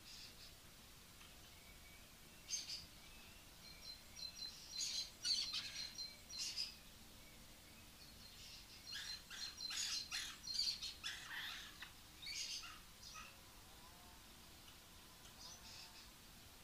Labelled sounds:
Lesser Kestrel (Falco naumanni)